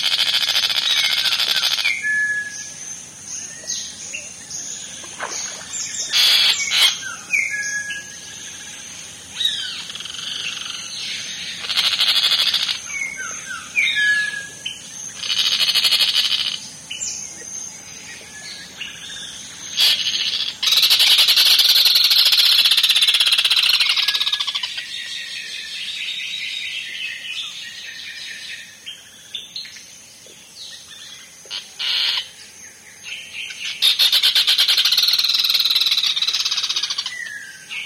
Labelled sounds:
White-bellied Spinetail (Mazaria propinqua)
- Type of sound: song